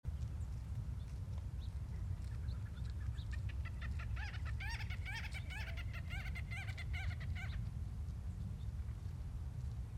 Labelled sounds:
Marbled Godwit (Limosa fedoa)
- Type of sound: call
- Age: adult
- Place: Bolsa Chica Ecological Reserve (near Huntington Beach), Orange County, California, United States
- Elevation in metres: 0
- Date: 2022-08-04 08:00
- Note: Recorded by Merlin sound ID. Edited on Voice Record Pro and converted to mp3